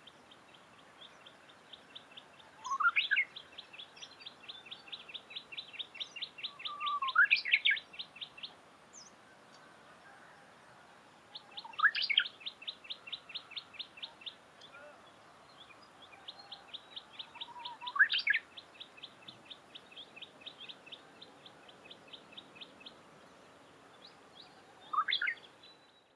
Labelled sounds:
Manchurian Bush Warbler (Horornis canturians)
- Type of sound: song